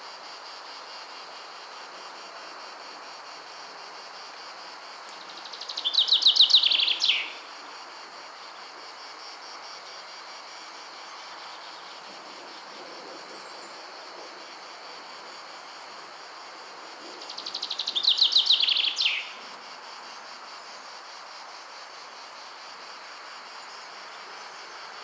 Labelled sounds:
Common Chaffinch (Fringilla coelebs)
- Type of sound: song